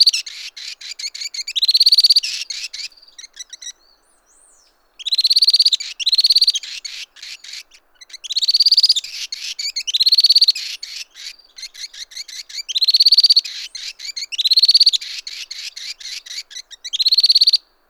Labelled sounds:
Eye-ringed Thistletail (Asthenes palpebralis)
- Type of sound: song